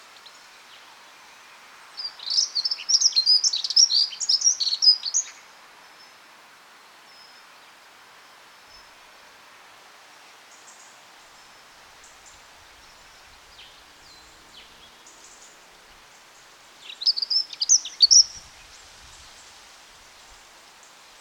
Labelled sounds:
Dunnock (Prunella modularis)
- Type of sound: song
- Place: Great Britain (near Wallington), Greater London, England, United Kingdom
- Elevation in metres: 80
- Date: 2020-07-28 06:30
- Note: Slightly modified with High Pass Filter and amplified. Recorded using Tascam DR-05x recorder and a Depusheng Shotgun Microphone from my suburban, South London garden